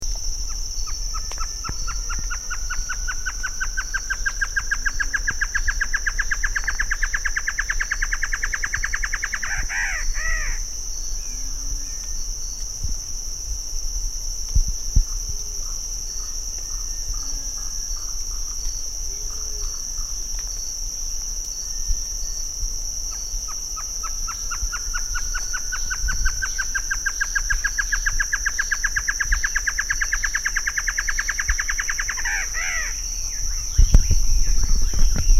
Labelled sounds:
Great Antshrike (Taraba major)
- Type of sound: song
- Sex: male
- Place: Estação de Pesquisa do Canguçu - Pium - Tocantins State, Brazil
- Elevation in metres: 180
- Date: 2009-11-06 11:00